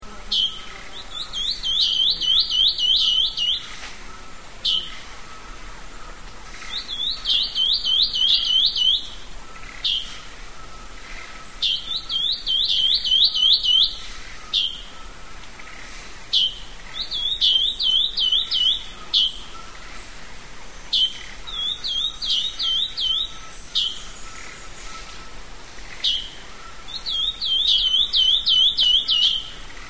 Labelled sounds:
Rose-breasted Chat (Granatellus pelzelni)
- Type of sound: call, song
- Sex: female, male
- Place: Km 6 on road to Warnes, Riberalta, Beni, Bolivia
- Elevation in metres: 135
- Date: 1994-04-03 10:15
- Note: After playback. Score for female calls